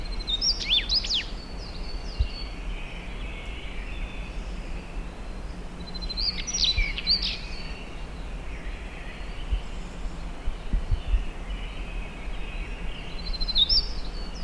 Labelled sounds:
Daurian Redstart (Phoenicurus auroreus)
- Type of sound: song
- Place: Yeongweol, Gangwon-do, South Korea
- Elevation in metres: 1000
- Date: 2020-06-04 04:29